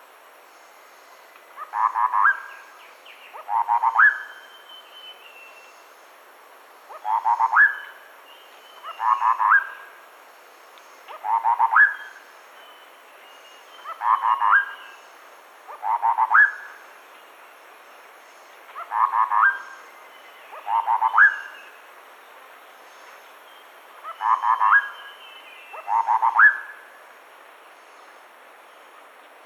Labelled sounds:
White-browed Scimitar Babbler (Pomatorhinus schisticeps)